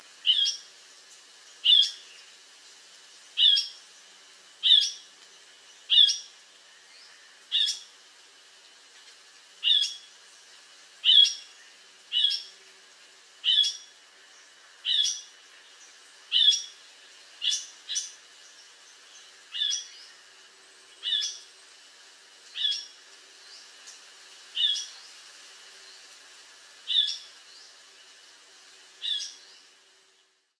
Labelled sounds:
Buff-vented Bulbul (Iole crypta)
- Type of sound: call
- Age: adult
- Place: Gunung Kijang trail, Bintan Regency, Riau Islands, Indonesia
- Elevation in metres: 30
- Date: 2024-04-07 08:30